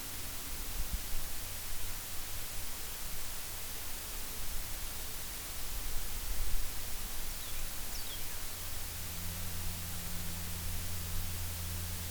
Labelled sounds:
Northern Cardinal (Cardinalis cardinalis)
- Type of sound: song